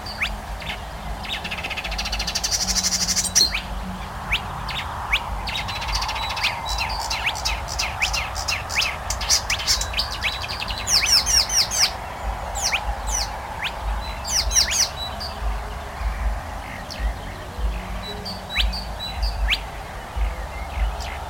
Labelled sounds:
Marsh Warbler (Acrocephalus palustris)
- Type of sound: song